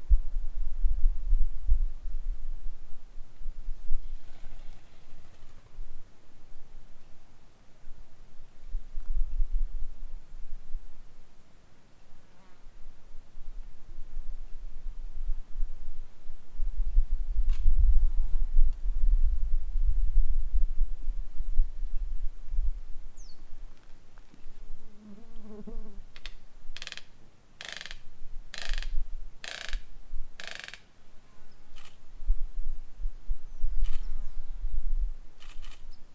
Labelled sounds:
Black-billed Mountain Toucan (Andigena nigrirostris)
- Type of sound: call